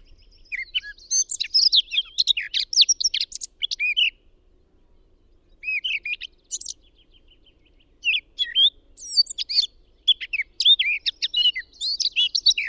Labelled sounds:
Eurasian Blackcap (Sylvia atricapilla)
- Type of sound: song